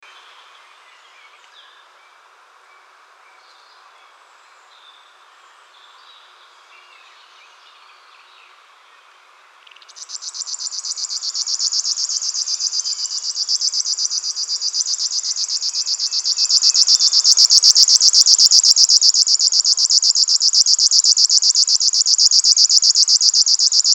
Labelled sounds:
River Warbler (Locustella fluviatilis)
- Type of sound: song
- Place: Deurningen, Oldenzaal, Overijssel, Netherlands
- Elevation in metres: 40
- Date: 2017-05-31 21:36
- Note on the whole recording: Bird singing in 6m high bush in tree row at edge of a wheat field. Small-scale landscape with scattered farm fields and decent, heavy oak/beech forest. As always with this species when singing: mosquitoes everywhere